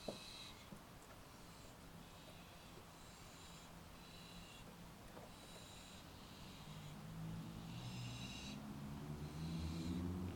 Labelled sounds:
Western Barn Owl (Tyto alba)